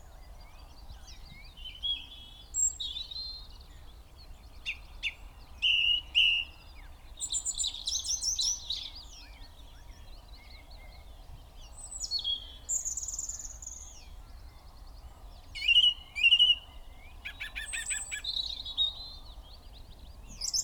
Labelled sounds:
Song Thrush (Turdus philomelos)
- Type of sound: song